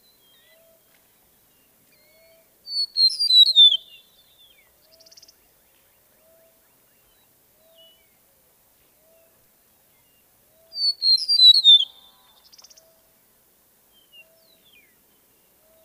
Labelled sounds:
Eastern Meadowlark (Sturnella magna)
- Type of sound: song